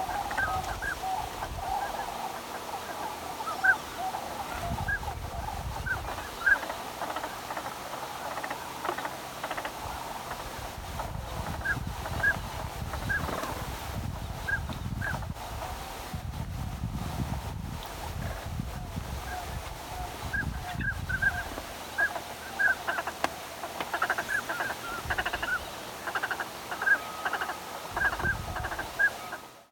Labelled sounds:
Northern Pintail (Anas acuta)
- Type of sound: call